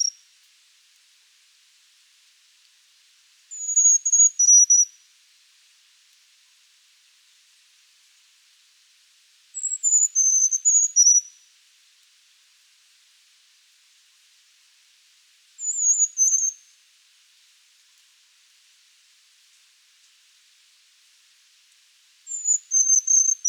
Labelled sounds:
Small Niltava (Niltava macgrigoriae)
- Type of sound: song